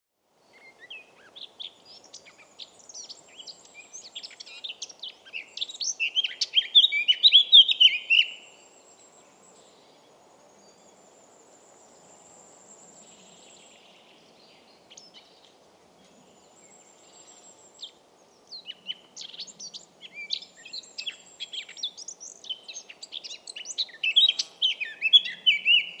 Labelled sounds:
Eurasian Blackcap (Sylvia atricapilla)
- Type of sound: song
- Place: Belvis, Aude, Occitanie, France
- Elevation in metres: 1000
- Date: 2023-04-09 13:15